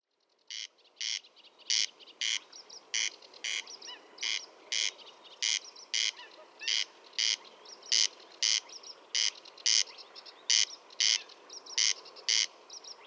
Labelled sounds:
Corn Crake (Crex crex)
- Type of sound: song
- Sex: male
- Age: adult
- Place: Angarnsjöängen, Vallentuna Municipality, Stockholms län, Sweden
- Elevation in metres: 10
- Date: 2022-05-20 00:30
- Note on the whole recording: Recorded at night on breeding territory